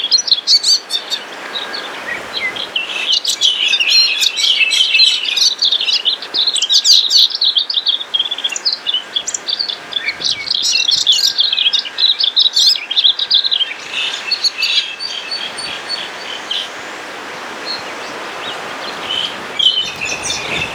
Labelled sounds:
Icterine Warbler (Hippolais icterina)
- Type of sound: call